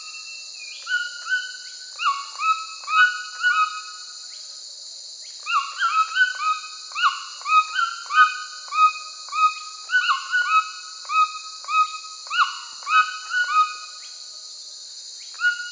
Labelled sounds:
White-throated Toucan (Ramphastos tucanus)
- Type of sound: song
- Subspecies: cuvieri
- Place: Reserva Natural Palmarí, Rio Javarí, AM, Brazil
- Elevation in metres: 80
- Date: 2018-08-21 08:30